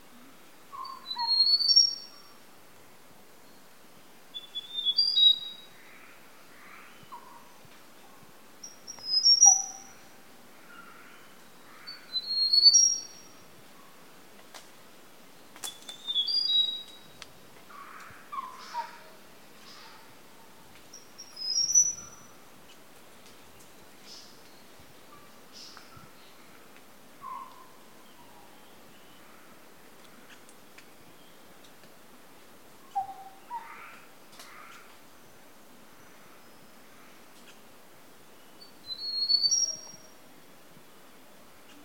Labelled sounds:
Mountain Tailorbird (Phyllergates cucullatus)
- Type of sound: song
- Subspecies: malayanus
- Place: Selangor; Fraser's Hill, Malaysia
- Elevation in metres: 1300
- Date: 2019-10-19 08:30